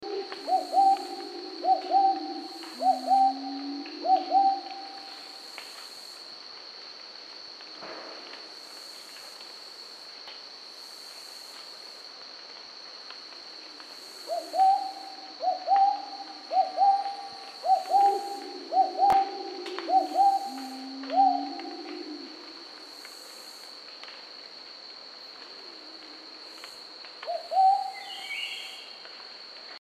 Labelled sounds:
Sultan's Cuckoo-Dove (Macropygia doreya)
- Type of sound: song
- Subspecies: albiceps
- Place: Nickel Mine Road, Mt Limber, Weda Tengah, Kabupaten Halmahera Tengah, Maluku Utara, Indonesia
- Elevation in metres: 1000
- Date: 2017-08-17 08:30